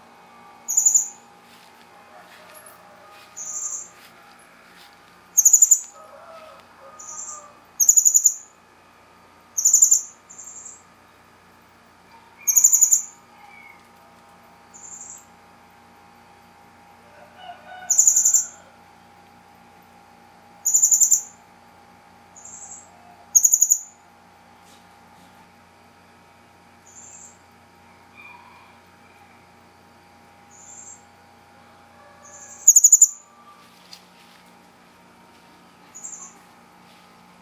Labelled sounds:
Ferruginous Pygmy Owl (Glaucidium brasilianum)